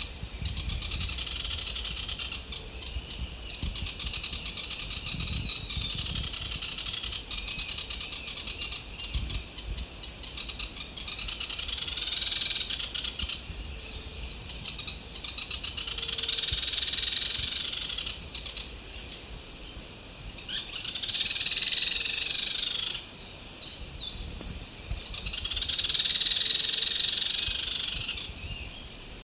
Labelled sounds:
Buff-browed Foliage-gleaner (Syndactyla rufosuperciliata)